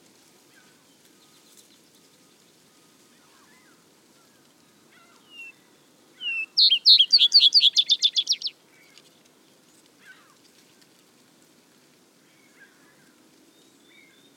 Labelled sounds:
Vesper Sparrow (Pooecetes gramineus)
- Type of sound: song